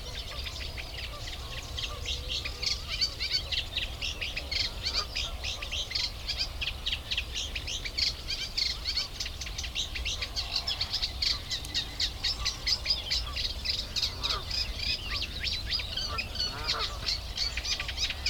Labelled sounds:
Eurasian Reed Warbler (Acrocephalus scirpaceus)
- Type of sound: song